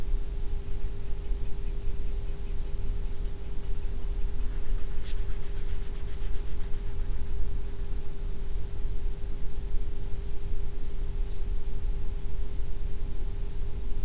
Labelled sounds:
Eurasian Coot (Fulica atra)
- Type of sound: nocturnal flight call
- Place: Minnertsga, Waadhoeke, Friesland, Netherlands
- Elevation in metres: 0
- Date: 2023-01-28 04:30
- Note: Hi birders, Curious what this could be. Thanks for helping! Cheers